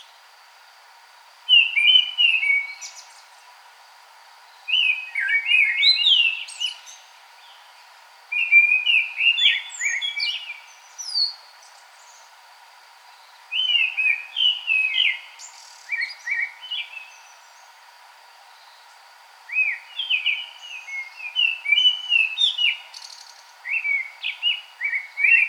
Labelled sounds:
Grey-winged Blackbird (Turdus boulboul)
- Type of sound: dawn song